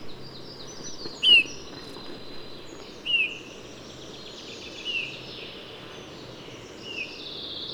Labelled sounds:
Eurasian Bullfinch (Pyrrhula pyrrhula)
- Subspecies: europaea